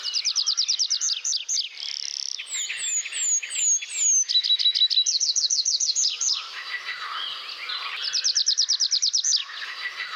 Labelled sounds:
Tree Pipit (Anthus trivialis)
- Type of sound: song
- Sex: male
- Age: adult
- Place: Lussat, Creuse, Nouvelle-Aquitaine, France
- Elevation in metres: 380
- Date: 2021-04-25 08:30